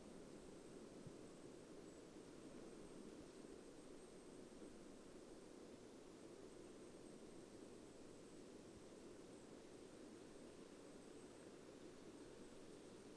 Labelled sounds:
Eurasian Three-toed Woodpecker (Picoides tridactylus)
- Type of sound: drumming